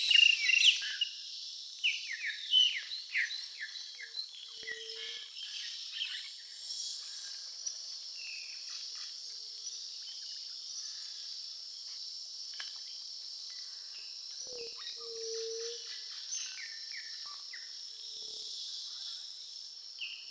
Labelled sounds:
Boat-billed Flycatcher (Megarynchus pitangua)
- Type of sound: call